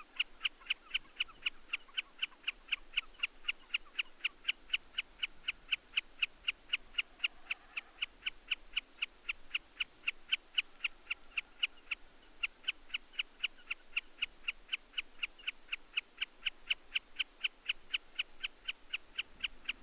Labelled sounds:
Common Snipe (Gallinago gallinago)